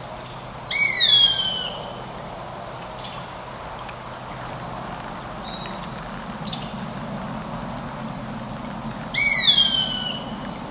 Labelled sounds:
Grey Hawk (Buteo plagiatus)
- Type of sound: call